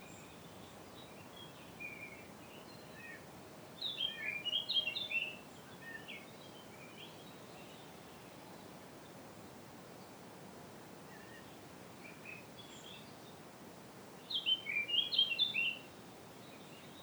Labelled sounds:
Eurasian Blackcap (Sylvia atricapilla)
- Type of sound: song